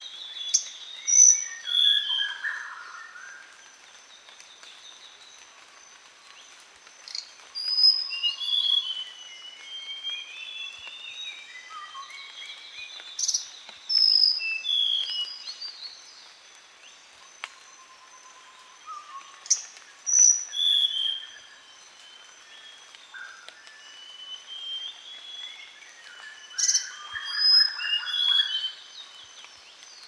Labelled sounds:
Grey-chested Jungle Flycatcher (Cyornis umbratilis)
- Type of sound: song
- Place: Danum Valley Field Centre, Danum Valley, Sabah, Borneo, Malaysia
- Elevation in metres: 600
- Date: 2009-07-22 08:19